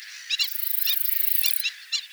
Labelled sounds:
Platycleis falx
- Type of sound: calling song
- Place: Arrondissement de Montpellier (near Lansargues), Hérault, Occitanie, France
- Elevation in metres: 0
- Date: 2017-06-11 20:00